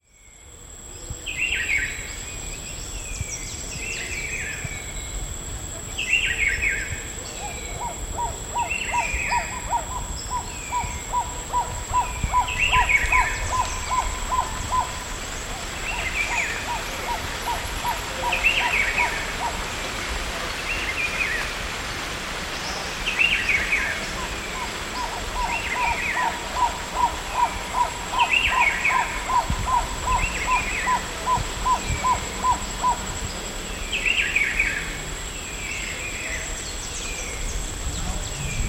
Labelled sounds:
Rufous-browed Peppershrike (Cyclarhis gujanensis)
- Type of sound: song
- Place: Rio Grande forest reserve, Bolívar, Venezuela
- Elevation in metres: 160
- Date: 2015-02-06 00:00